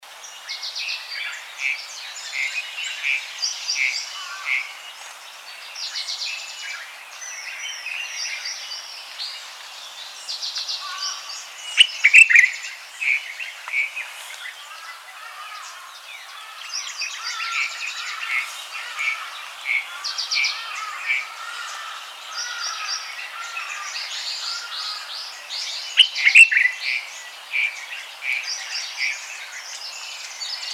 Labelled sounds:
Chinspot Batis (Batis molitor)
- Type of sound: call
- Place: Spring Valley, Nairobi, Kenya
- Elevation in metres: 1700
- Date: 1998-10-02 07:18